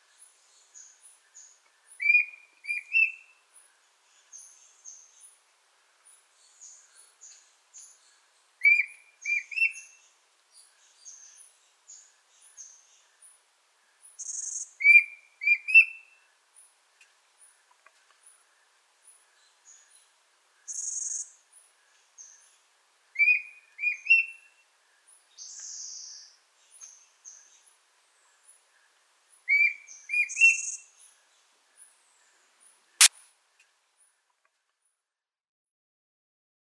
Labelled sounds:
Brown-banded Antpitta (Grallaria milleri)
- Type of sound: song